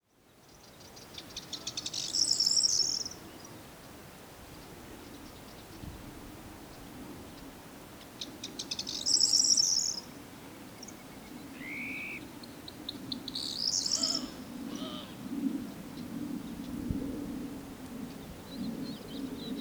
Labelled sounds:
Corn Bunting (Emberiza calandra)
- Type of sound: song
- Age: adult
- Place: Junqueira--Sapal da Moita, Castro Marim, Faro, Portugal
- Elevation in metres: 0
- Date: 2022-09-11 08:55